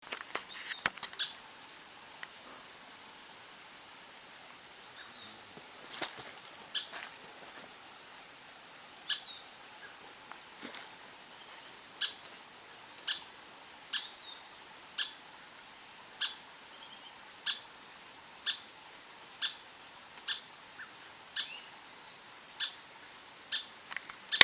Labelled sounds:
Streaked Flycatcher (Myiodynastes maculatus)
- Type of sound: call
- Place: Vegachí, Antioquia, Colombia
- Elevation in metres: 900
- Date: 2016-03-09 16:00